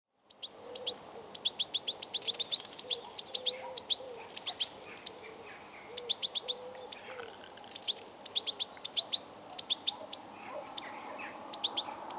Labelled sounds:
European Goldfinch (Carduelis carduelis)
- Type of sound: begging call
- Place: Cordes-sur-Ciel, Tarn, Occitanie, France
- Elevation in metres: 280
- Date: 2022-09-18 11:05